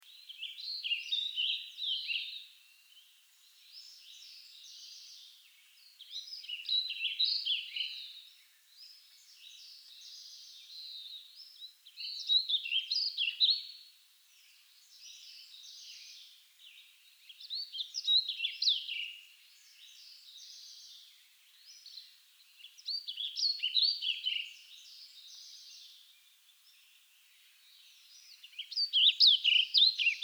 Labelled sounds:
Warbling Vireo (Vireo gilvus)
- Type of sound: song
- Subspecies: brewsteri
- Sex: male
- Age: adult
- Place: West Turkey Creek, Chiricahua Mtns, Cochise County, Arizona, United States
- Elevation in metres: 2000
- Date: 2020-07-01 06:22
- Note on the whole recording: from the canopy of 20 m conifers; not seen; better after 0:50